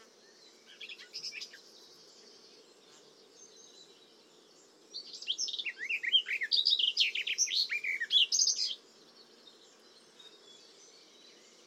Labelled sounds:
Garden Warbler (Sylvia borin)